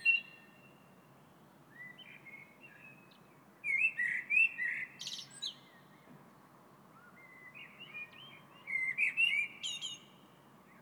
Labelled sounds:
Common Blackbird (Turdus merula)